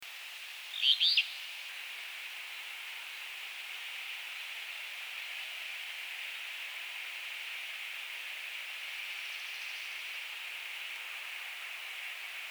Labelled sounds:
Alder Flycatcher (Empidonax alnorum)
- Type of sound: call
- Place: Potter's Marsh, Anchorage, Alaska, United States
- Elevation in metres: 0
- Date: 2015-06-04 15:59
- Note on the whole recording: Same bird as XC354824